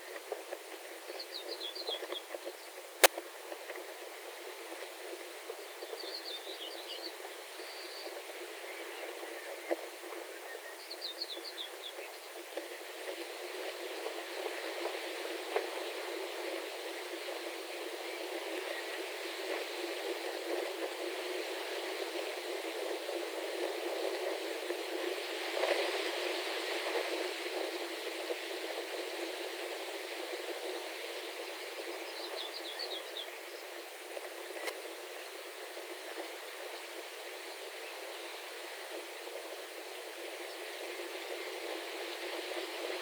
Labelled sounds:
Common Whitethroat (Curruca communis)